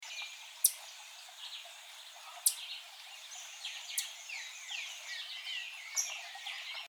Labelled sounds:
Black Jacobin (Florisuga fusca)
- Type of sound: song
- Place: São Luiz do Paraitinga, São Paulo, Brazil
- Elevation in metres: 1000
- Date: 2011-11-14 08:00